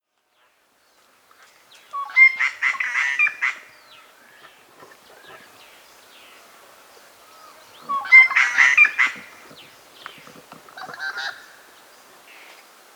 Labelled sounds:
Grey Treepie (Dendrocitta formosae)
- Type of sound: call
- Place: Doi Pha Hom Pok National Park (Doi Lang East), Thailand
- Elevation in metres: 1800
- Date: 2020-12-17 16:16